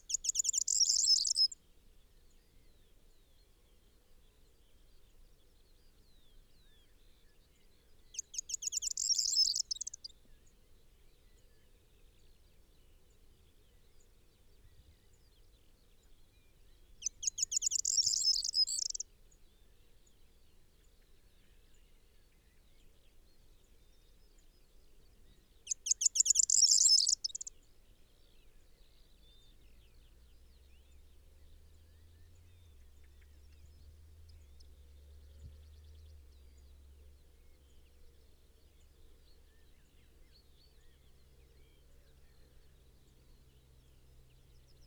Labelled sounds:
Corn Bunting (Emberiza calandra)
- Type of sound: song